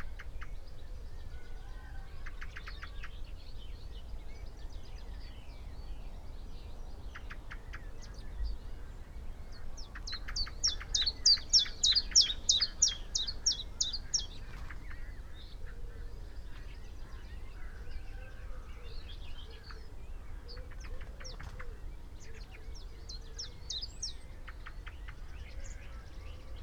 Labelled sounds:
Common Chiffchaff (Phylloscopus collybita)